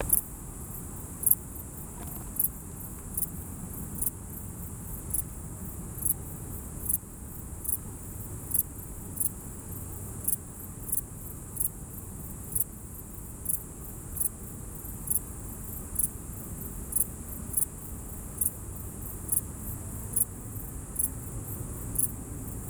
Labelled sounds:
Dark Bush-cricket (Pholidoptera griseoaptera)
- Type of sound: calling song
- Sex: male
- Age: adult
- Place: Cheboksary, Gorod Cheboksary, Chuvashia, Russian Federation
- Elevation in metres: 140
- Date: 2023-08-15 20:30